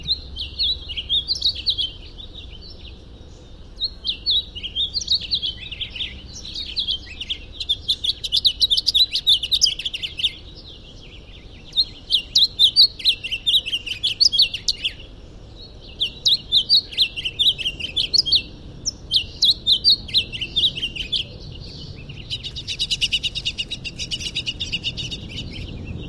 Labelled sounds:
House Finch (Haemorhous mexicanus)
- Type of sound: song
- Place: MEX, Oax, oaxaca Jardin Botanico, Mexico
- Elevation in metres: 1600
- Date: 2015-06-29 08:00
- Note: Wildtronics one single bird singing in the side of a building and at the end of the recording another one arrive to fight with it